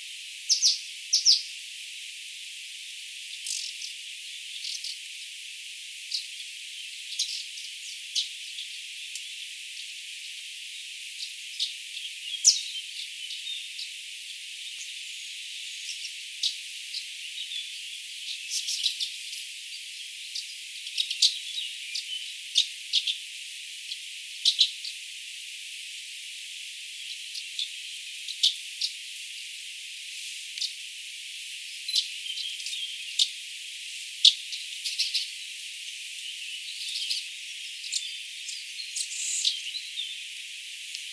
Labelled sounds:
Eurasian Crag Martin (Ptyonoprogne rupestris)